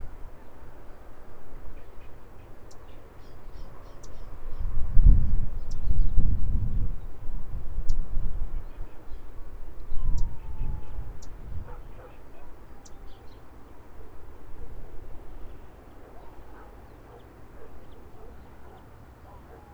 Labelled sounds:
Spotted Flycatcher (Muscicapa striata)
- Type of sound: call
- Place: Sagres, Vila do Bispo, Faro, Portugal
- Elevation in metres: 20
- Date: 2022-09-19 08:04